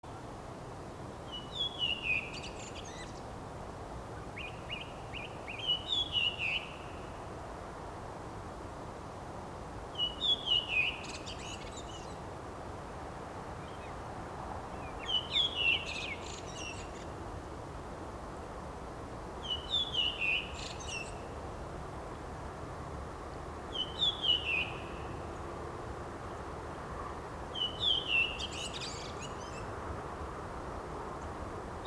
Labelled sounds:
Redwing (Turdus iliacus)
- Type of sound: song
- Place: Noyabrsk, Gorod Noyabr'sk, Yamalo-Nenetskiy, Russian Federation
- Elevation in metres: 100
- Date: 2018-05-28 09:00